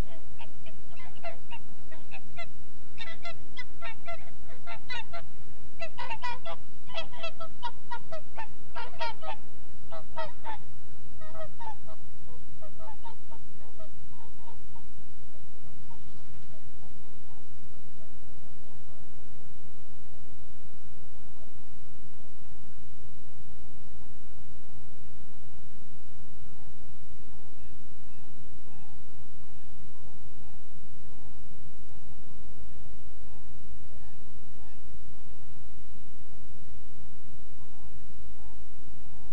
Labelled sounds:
Whooper Swan (Cygnus cygnus)
- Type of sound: nocturnal flight call